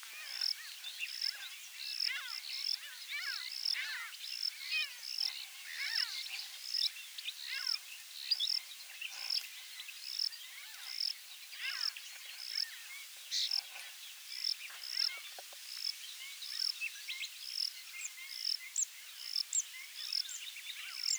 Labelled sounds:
Desert Cricket (Melanogryllus desertus)
- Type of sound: calling song
- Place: Arrondissement de Montpellier (near Lansargues), Hérault, Occitanie, France
- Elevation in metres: 0
- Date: 2017-06-11 20:00